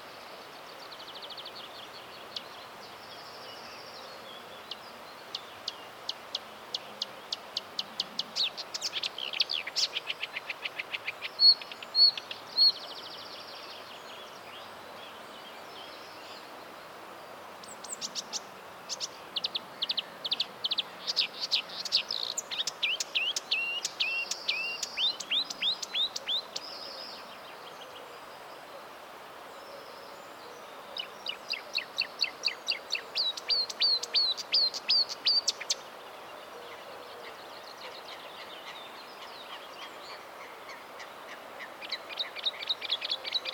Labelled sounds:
Marsh Warbler (Acrocephalus palustris)
- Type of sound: song